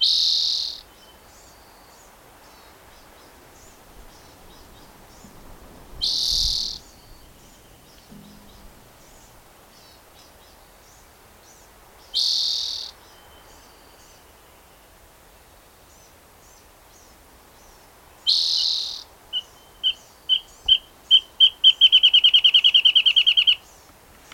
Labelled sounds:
Spotted Towhee (Pipilo maculatus)
- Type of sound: song